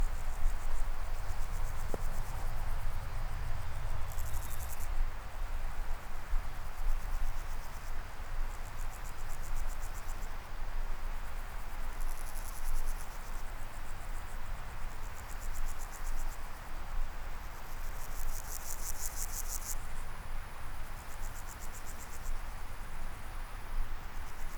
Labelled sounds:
Pseudochorthippus montanus
- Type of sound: calling song
- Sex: male
- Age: adult
- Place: Arrondissement de Vichy (near Le Breuil), Allier, Auvergne-Rhône-Alpes, France
- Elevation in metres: 320
- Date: 2023-07-10 17:30